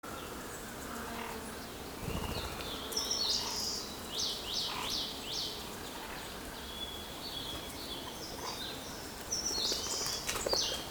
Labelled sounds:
Eastern Crowned Warbler (Phylloscopus coronatus)
- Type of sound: call, song
- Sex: male
- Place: Linevichi, gorod Ussuriysk, Primorskiy kray, Russian Federation
- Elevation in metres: 120
- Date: 2015-06-20 07:30